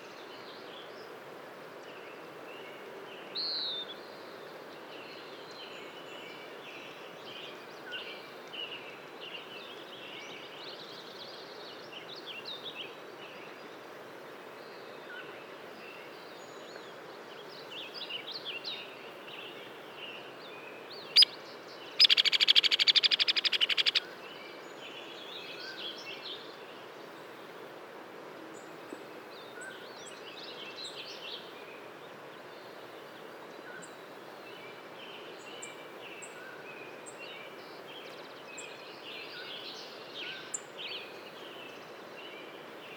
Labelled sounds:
Hairy Woodpecker (Leuconotopicus villosus)